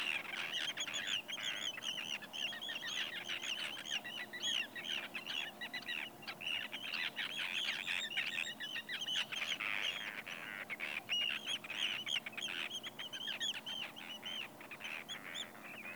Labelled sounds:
Arctic Tern (Sterna paradisaea)
- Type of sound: alarm call
- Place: Dalton Highway, Pump Station 4 access road, North Slope Borough, Alaska, United States
- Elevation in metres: 800
- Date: 2021-06-04 09:40